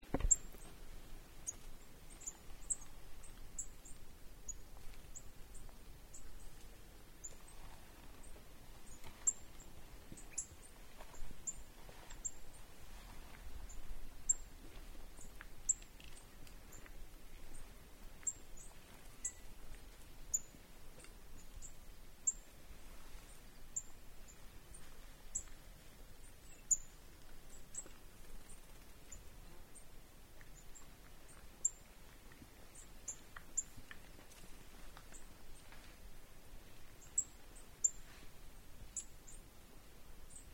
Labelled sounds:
Black-backed Bush Tanager (Urothraupis stolzmanni)
- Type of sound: call
- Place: Los Nevados NP, above Manizales, Caldas, C Andes, Colombia
- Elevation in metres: 3600
- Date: 2013-01-31 08:00
- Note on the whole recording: Group of 5-6 birds foraging